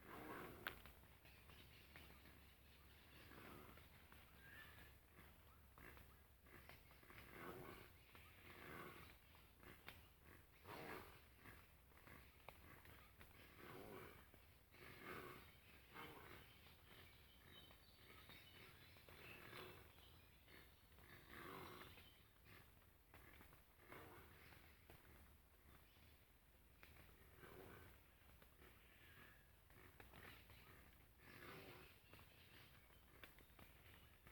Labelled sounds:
Horned Guan (Oreophasis derbianus)
- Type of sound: alarm call